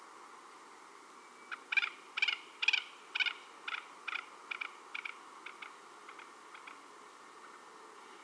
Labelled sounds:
Common Moorhen (Gallinula chloropus)
- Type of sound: nocturnal flight call
- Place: Coulaines, Sarthe, Pays de la Loire, France
- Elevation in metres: 50
- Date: 2022-04-03 00:30